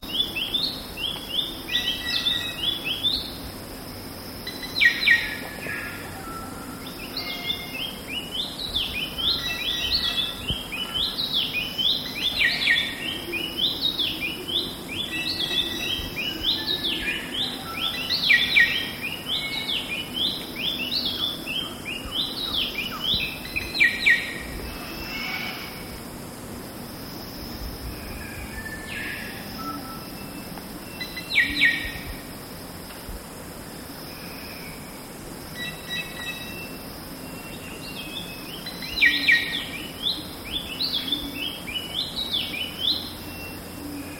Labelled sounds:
Fairy Gerygone (Gerygone palpebrosa)
- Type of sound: song
- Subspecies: palpebrosa
- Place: Mile 50, Freeport, Papua, Indonesia
- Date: 2002-04-10 08:32